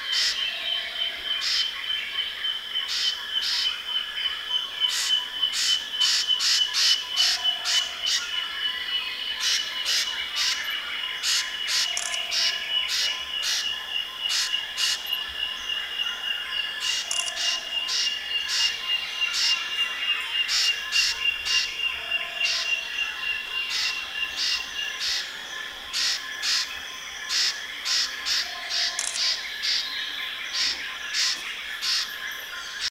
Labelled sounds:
Chestnut-breasted Nigrita (Nigrita bicolor)
- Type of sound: call